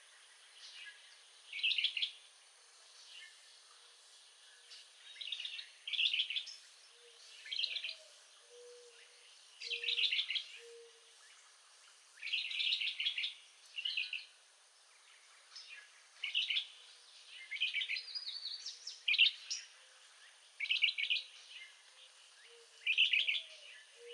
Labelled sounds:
Crissal Thrasher (Toxostoma crissale)
- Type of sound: call